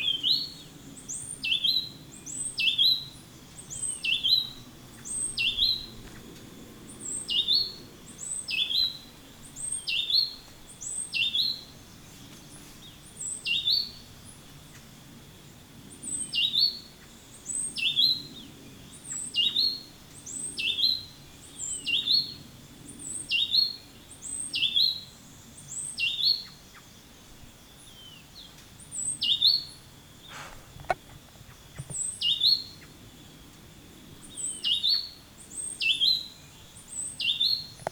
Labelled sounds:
Grey-breasted Wood Wren (Henicorhina leucophrys)
- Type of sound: song